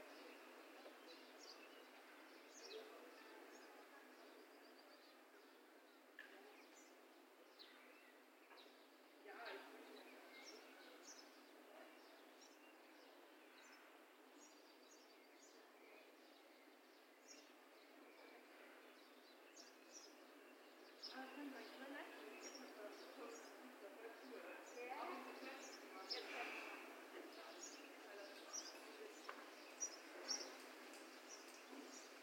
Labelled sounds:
House Sparrow (Passer domesticus)